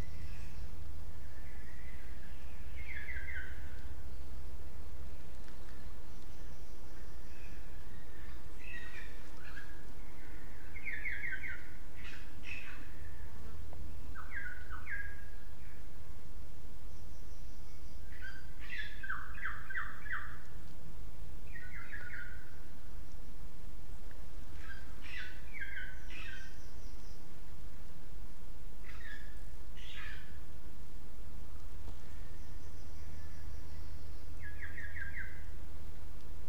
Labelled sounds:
New Zealand Kaka (Nestor meridionalis)
- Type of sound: song